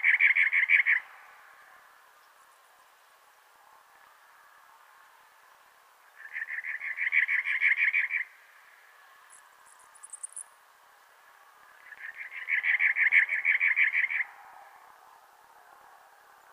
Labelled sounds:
Cactus Wren (Campylorhynchus brunneicapillus)
- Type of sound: song